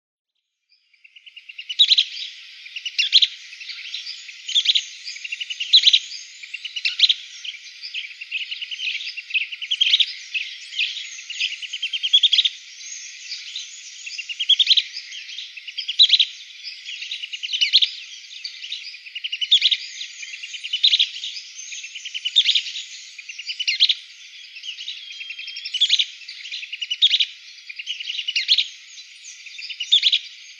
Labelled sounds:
Mouse-colored Tyrannulet (Phaeomyias murina)
- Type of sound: song
- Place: Montravel - Rémire-Montjoly, French Guiana
- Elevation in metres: 0
- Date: 2010-04-19 06:30